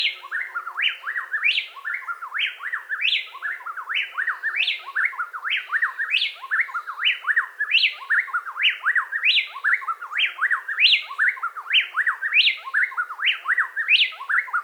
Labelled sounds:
Plain-tailed Wren (Pheugopedius euophrys)
- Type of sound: duet
- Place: Reserva Tapichalaca, Sendero Jocotoco, Zamora Chinchipe, Ecuador
- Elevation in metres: 2600
- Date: 2023-10-21 06:30